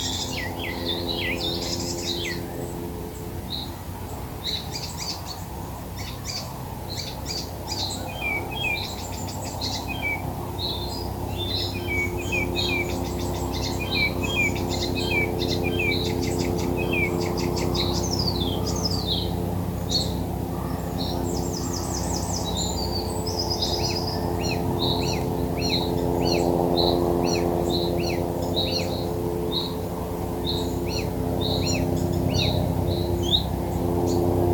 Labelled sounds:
Icterine Warbler (Hippolais icterina)
- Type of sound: song